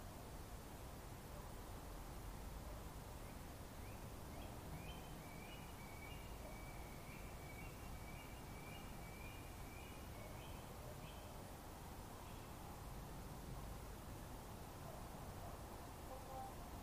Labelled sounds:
Eurasian Stone-curlew (Burhinus oedicnemus)
- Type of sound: nocturnal flight call
- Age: adult
- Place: Saint-Avertin, Indre-et-Loire, Centre-Val de Loire, France
- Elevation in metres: 80
- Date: 2020-04-08 22:44